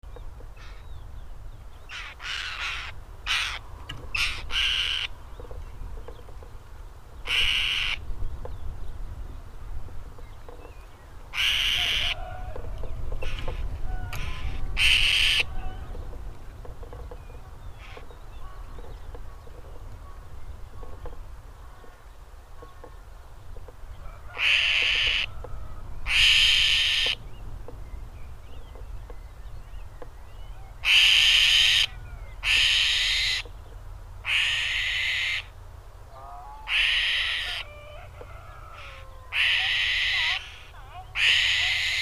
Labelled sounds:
Black-winged Kite (Elanus caeruleus)
- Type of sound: call, flight call
- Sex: female, male
- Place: espartinas, sevilla, andalucía, Spain
- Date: 2017-03-14